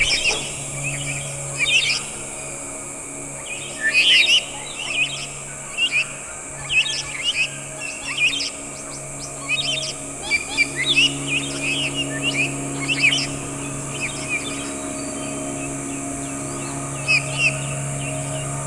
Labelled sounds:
Black-capped Lory (Lorius lory)
- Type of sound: song
- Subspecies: rubiensis
- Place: Agats, Papua, Indonesia
- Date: 2010-10-31 13:36